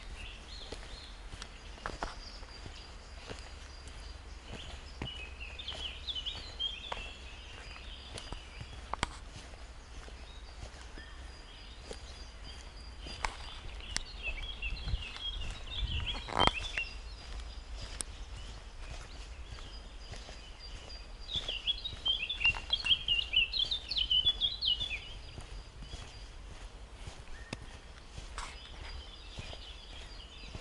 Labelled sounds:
Eurasian Blackcap (Sylvia atricapilla)
- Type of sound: song
- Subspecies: atricapilla
- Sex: male
- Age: adult
- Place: Gmina Kęty (near Kęty), Powiat oświęcimski, Małopolskie, Poland
- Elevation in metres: 280
- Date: 2022-05-05 12:40
- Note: habitat: dense wet forest